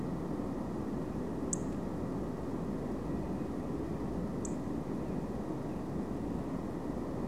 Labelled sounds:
European Robin (Erithacus rubecula)
- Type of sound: call, flight call, nocturnal flight call
- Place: Cimetière du Père Lachaise, France
- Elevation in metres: 90
- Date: 2024-03-20 04:21